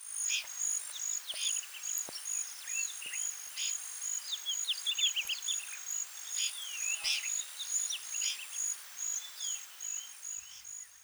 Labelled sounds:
Sooty Chat (Myrmecocichla nigra)
- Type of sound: call
- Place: Mbuela, Kisantu, Bas-Congo, Congo (Democratic Republic)
- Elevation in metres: 550
- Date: 2017-03-26 08:30